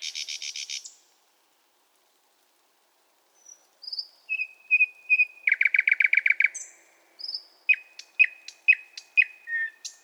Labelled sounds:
Common Nightingale (Luscinia megarhynchos)
- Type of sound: song